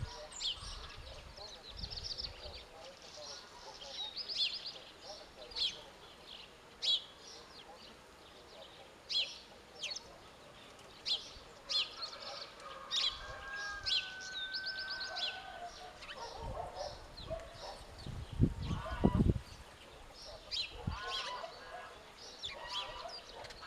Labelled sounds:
Eurasian Tree Sparrow (Passer montanus)